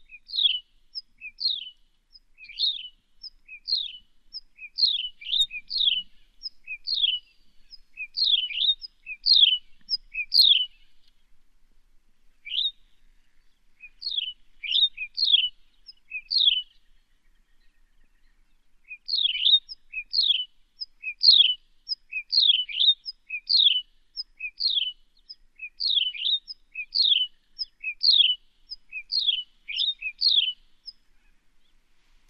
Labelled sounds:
Chirruping Wedgebill (Psophodes cristatus)
- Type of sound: song